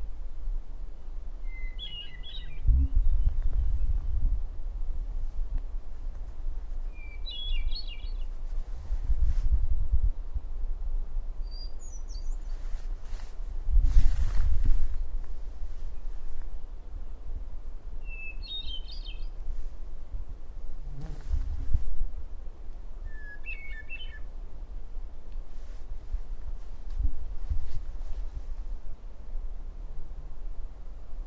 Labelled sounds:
Hermit Thrush (Catharus guttatus)
- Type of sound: song